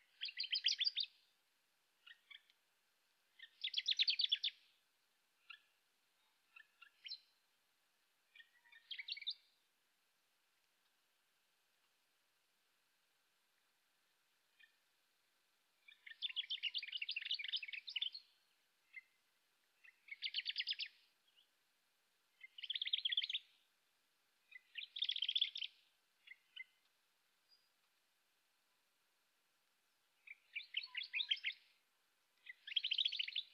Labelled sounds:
Radde's Warbler (Phylloscopus schwarzi)
- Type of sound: song